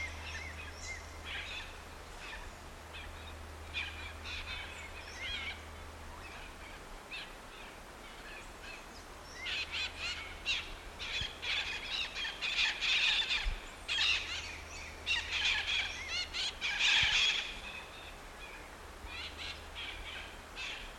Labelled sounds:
Golden-plumed Parakeet (Leptosittaca branickii)
- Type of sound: call